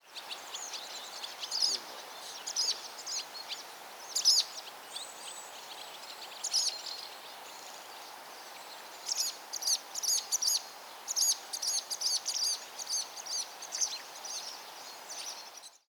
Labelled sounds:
Barn Swallow (Hirundo rustica)
- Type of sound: alarm call, flight call
- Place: Palupõhja, Elva Parish, Tartu County, Estonia
- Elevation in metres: 40
- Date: 2023-08-30 06:30
- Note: HPF, a large roostsite close to a reedbed